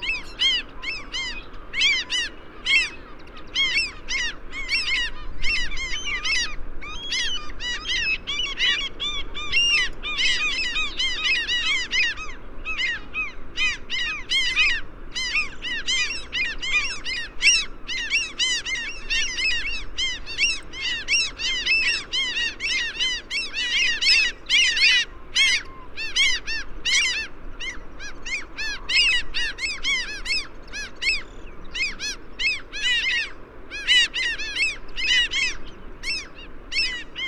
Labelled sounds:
Common Gull (Larus canus)